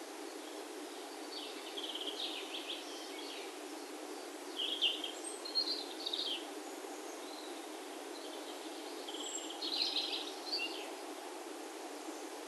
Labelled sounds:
European Robin (Erithacus rubecula)
- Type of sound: song